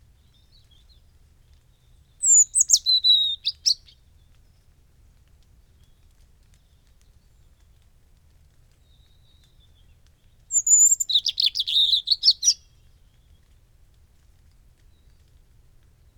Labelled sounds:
European Robin (Erithacus rubecula)
- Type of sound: song